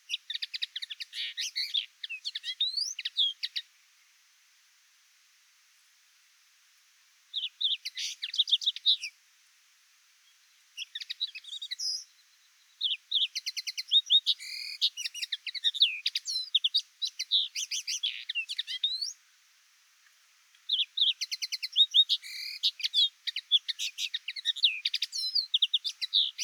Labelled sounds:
Common Linnet (Linaria cannabina)
- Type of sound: song